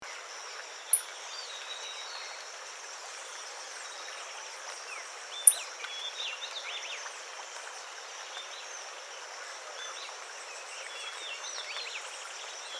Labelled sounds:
Black-capped Sparrow (Arremon abeillei)
- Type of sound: call
- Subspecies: abeillei
- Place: Ayampe, Manabi, Ecuador
- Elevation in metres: 50
- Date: 2008-01-16 07:33
- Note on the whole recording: another call type at 18.5s, possibly an aborted attempt at a song